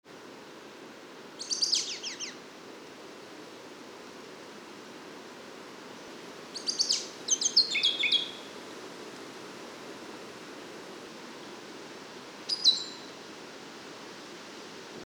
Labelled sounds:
Crescent Honeyeater (Phylidonyris pyrrhopterus)
- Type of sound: call
- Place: Derwent Bridge, Walls of Jerusalem NP Tas, Australia
- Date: 2012-01-05 13:32